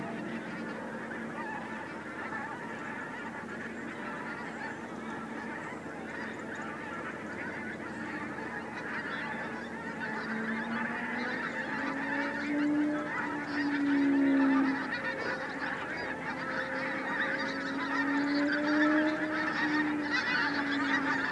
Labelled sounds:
Pink-footed Goose (Anser brachyrhynchus)
- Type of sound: call, flight call
- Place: Cocker's Dyke, Pilling Lane, Fylde, Lancashire, England, United Kingdom
- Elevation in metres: 0
- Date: 2015-09-30 17:00